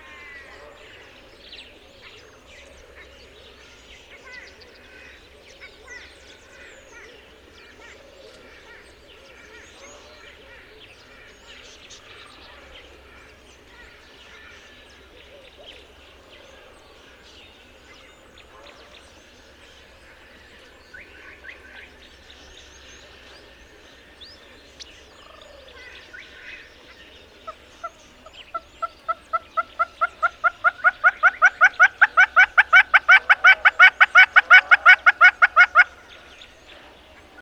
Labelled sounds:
Northern Red-billed Hornbill (Tockus erythrorhynchus)
- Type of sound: song